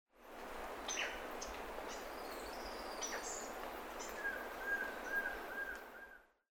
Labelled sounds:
Robust Woodpecker (Campephilus robustus)
- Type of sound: song
- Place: Estrada do Pico do Diamante, Campos do Jordão, São Paulo, Brazil
- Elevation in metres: 1800
- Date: 2013-02-24 11:00